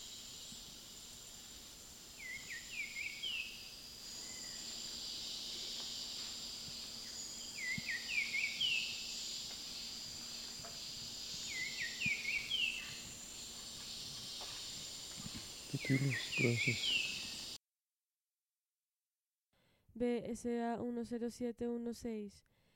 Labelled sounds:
Slate-colored Grosbeak (Saltator grossus)
- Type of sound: song